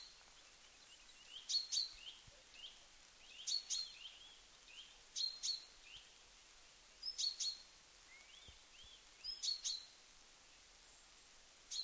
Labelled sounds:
Great Tit (Parus major)
- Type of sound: call